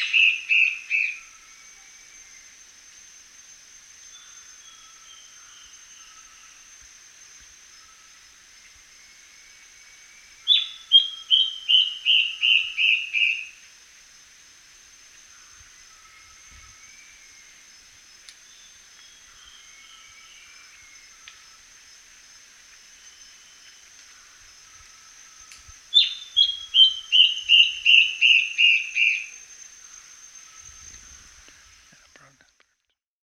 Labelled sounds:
Yellow-browed Antbird (Hypocnemis hypoxantha)
- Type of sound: song